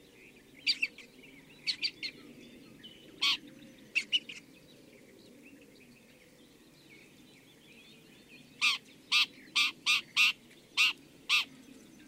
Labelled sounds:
Red-backed Shrike (Lanius collurio)